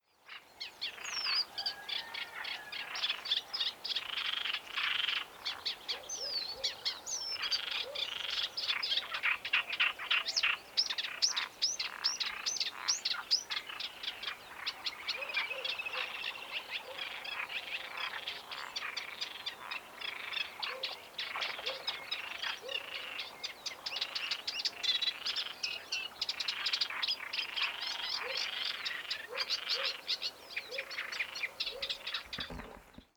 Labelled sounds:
Eurasian Reed Warbler (Acrocephalus scirpaceus)
- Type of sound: song
- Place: Bergantiños (near Laxe), A Coruña, Galicia, Spain
- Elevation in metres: 0
- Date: 2017-07-05 08:00